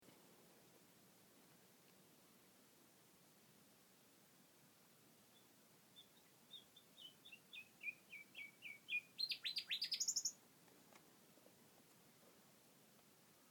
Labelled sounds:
Noisy Scrubbird (Atrichornis clamosus)
- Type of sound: song
- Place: Waychinicup National Park (near Cheynes), Western Australia, Australia
- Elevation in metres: 40
- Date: 2014-04-18 09:30
- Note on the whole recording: Male bird territorial call. Not in an 'ideal' territory (normally a dense gully) so possibly a younger male. Recorded with iPhone 3GS, unmodified except for m4a to mp3 conversion